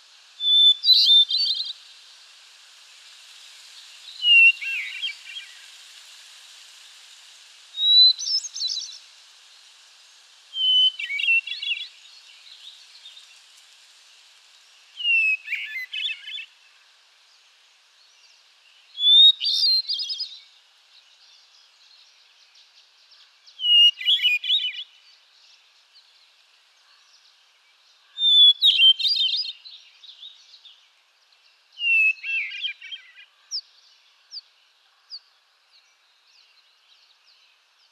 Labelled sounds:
Hermit Thrush (Catharus guttatus)
- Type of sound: song